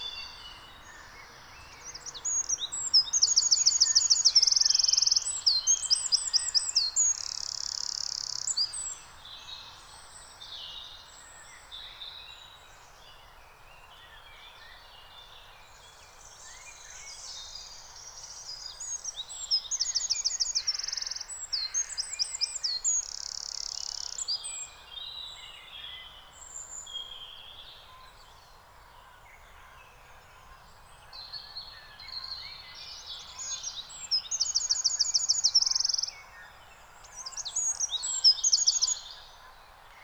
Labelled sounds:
Eurasian Wren (Troglodytes troglodytes)
- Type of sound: song